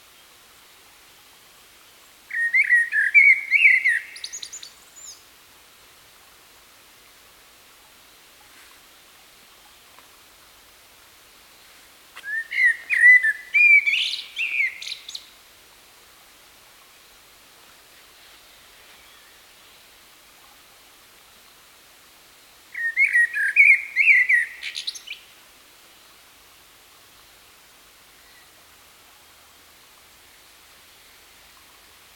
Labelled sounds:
Common Blackbird (Turdus merula)
- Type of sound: song